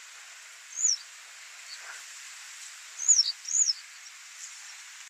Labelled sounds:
Western Yellow Wagtail (Motacilla flava)
- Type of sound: call, subsong
- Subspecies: cinerocapilla
- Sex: male
- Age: adult
- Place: Cuxhaven (near Wurster Nordseeküste), Niedersachsen, Germany
- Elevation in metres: 0
- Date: 2021-05-27 12:30